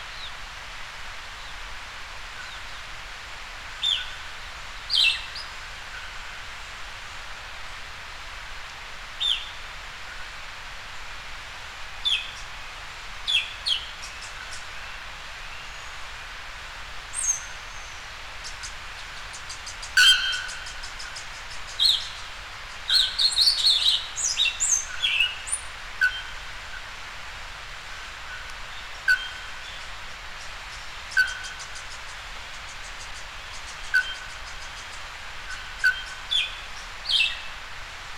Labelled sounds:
Yellow-legged Thrush (Turdus flavipes)